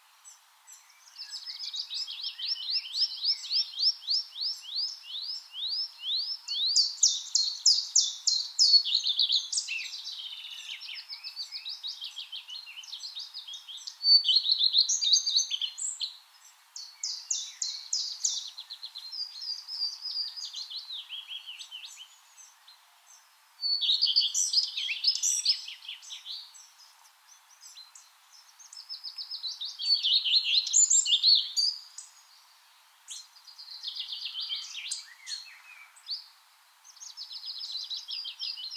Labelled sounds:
Common Redstart (Phoenicurus phoenicurus)